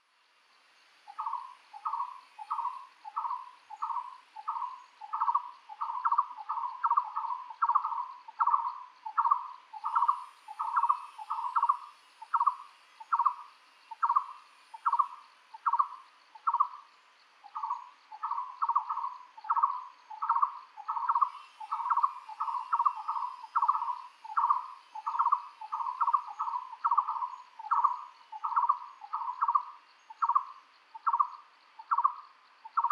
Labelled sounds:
Blue-throated Barbet (Psilopogon asiaticus)
- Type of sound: song
- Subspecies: davisoni
- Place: Tad Thong, Luang Prabang, Luang Prabang Province, Laos
- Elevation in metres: 440
- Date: 2021-04-07 09:15